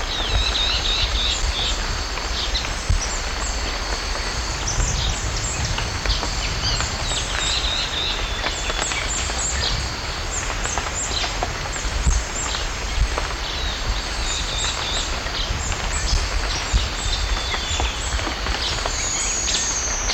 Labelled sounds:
Rufous-backed Stipplethroat (Epinecrophylla haematonota)
- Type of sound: call, song
- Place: Orellana: 'Maxus' road km 37 (27 km SSE Pompeya), Ecuador
- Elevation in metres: 250
- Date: 1994-10-29